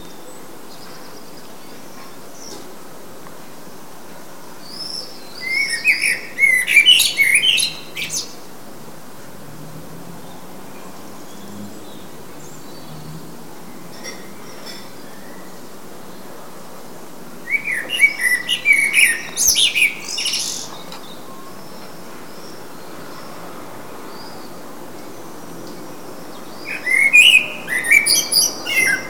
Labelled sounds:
Common Blackbird (Turdus merula)
- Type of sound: song